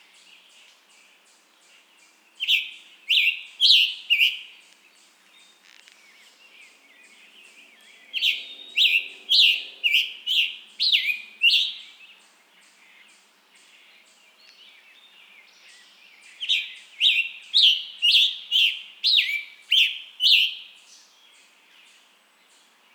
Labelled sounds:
Scarlet Tanager (Piranga olivacea)